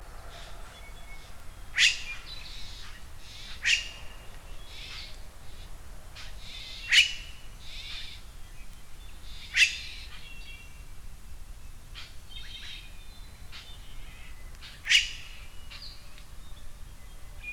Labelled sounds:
Unicolored Jay (Aphelocoma unicolor)
- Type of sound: call
- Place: Valle Nacional road, Oaxaca, Mexico
- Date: 2003-04-16 16:00
- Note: ID certainty 100%. (Archiv. tape 168 side B track 26 seq. A)